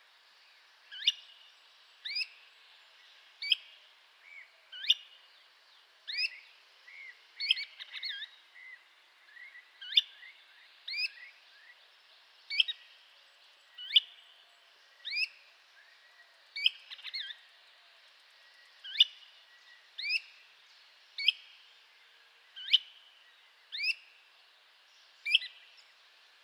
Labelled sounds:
Nutting's Flycatcher (Myiarchus nuttingi)
- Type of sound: dawn song